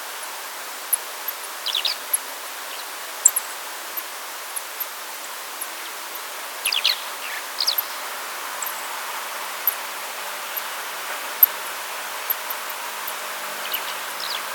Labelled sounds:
Eurasian Skylark (Alauda arvensis)
- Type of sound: nocturnal flight call